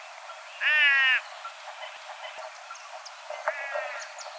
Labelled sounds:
White-bellied Go-away-bird (Crinifer leucogaster)
- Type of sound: call
- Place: Sajiloni (near Kajiado), Central, Kajiado County, Kenya
- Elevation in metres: 1700
- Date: 2022-04-18 10:00